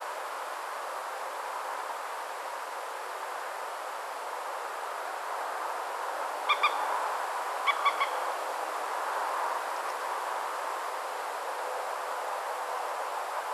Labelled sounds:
Common Moorhen (Gallinula chloropus)
- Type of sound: flight call
- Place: Augsburg, Stadtwald, near Lech km: 49, 6, Germany
- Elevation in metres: 500
- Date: 2014-06-22 23:00
- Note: call flight in the night migration in mixed forest -- sound was trapped